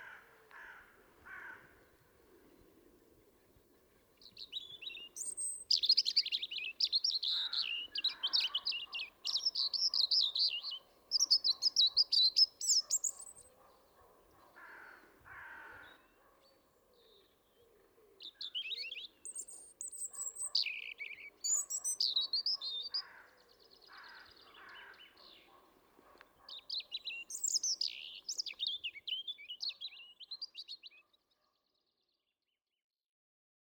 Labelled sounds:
European Robin (Erithacus rubecula)
- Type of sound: song